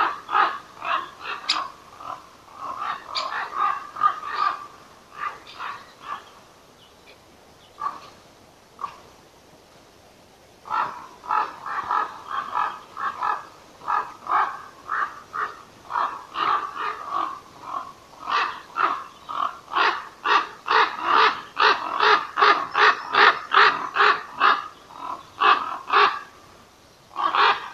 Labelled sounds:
Northern Raven (Corvus corax)
- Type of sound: call